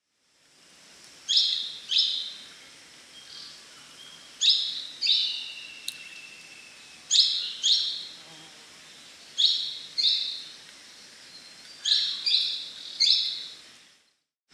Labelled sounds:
Plum-headed Parakeet (Psittacula cyanocephala)
- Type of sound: call
- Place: Chitwan National Park, Nepal
- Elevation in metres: 200
- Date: 2012-04-03 08:30